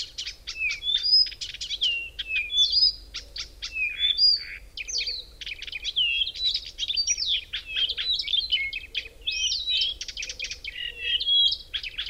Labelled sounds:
Blyth's Reed Warbler (Acrocephalus dumetorum)